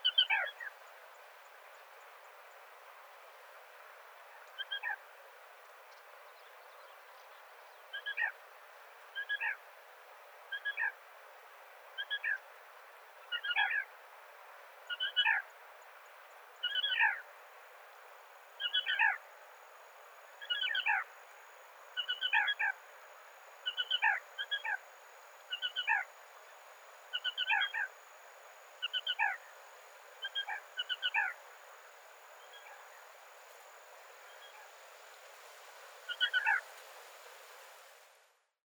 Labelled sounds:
Black Rail (Laterallus jamaicensis)
- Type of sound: song